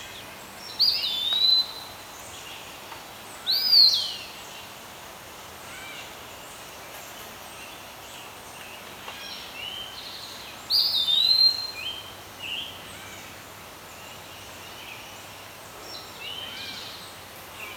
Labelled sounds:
Eastern Wood Pewee (Contopus virens)
- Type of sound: song
- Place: Lowell SGA, Kent County, Michigan, United States
- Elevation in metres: 240
- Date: 2019-07-11 07:08